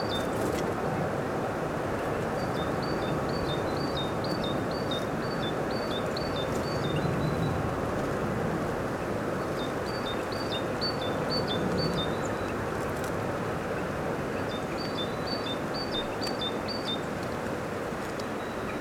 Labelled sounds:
Great Tit (Parus major)
- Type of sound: song